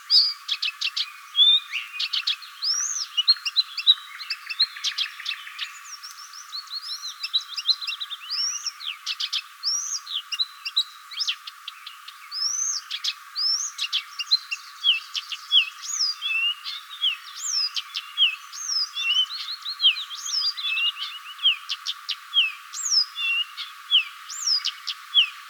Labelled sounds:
Blyth's Reed Warbler (Acrocephalus dumetorum)
- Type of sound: song